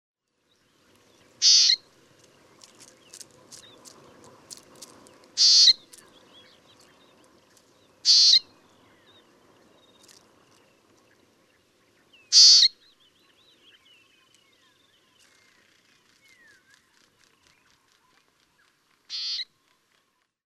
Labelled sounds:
Dambo Cisticola (Cisticola dambo)